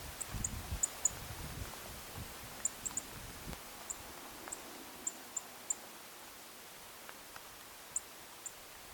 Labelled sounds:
Sagebrush Sparrow (Artemisiospiza nevadensis)
- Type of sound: call
- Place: Montrose, Montrose County, Colorado, United States
- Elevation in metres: 2100
- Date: 2021-04-07 10:00
- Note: A pair was around